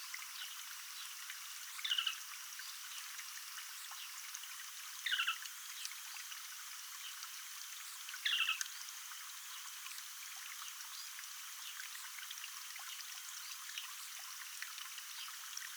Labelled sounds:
Magellanic Tapaculo (Scytalopus magellanicus)
- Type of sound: song